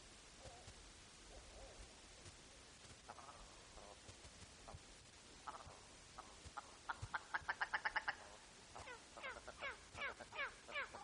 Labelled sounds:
Willow Ptarmigan (Lagopus lagopus)
- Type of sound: call